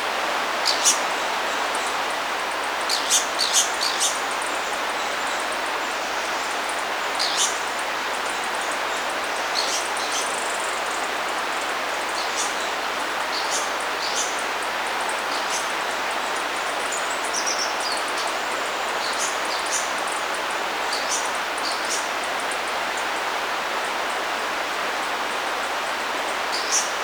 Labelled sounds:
Crested Ant Tanager (Habia cristata)
- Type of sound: call